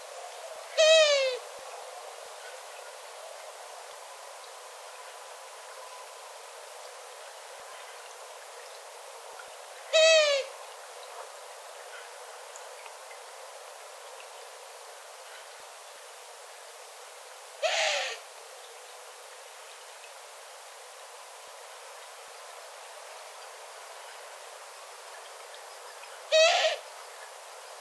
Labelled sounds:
Long-eared Owl (Asio otus)
- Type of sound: call
- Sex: female
- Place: Lonçon, Pyrénées-Atlantiques, Aquitaine Limousin Poitou-Charentes, France
- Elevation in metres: 170
- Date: 2016-03-22 20:30